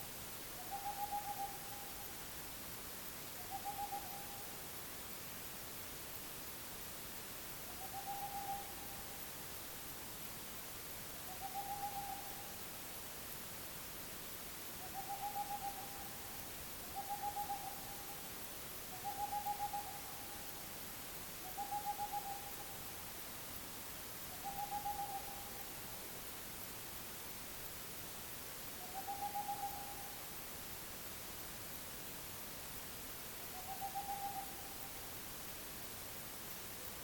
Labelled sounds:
Boreal Owl (Aegolius funereus)